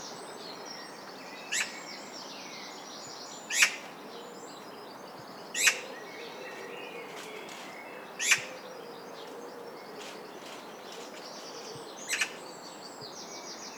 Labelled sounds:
Eurasian Magpie (Pica pica)
- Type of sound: call
- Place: Dunstall Wood, Wolverhampton, United Kingdom
- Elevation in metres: 130
- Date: 2022-04-27 06:34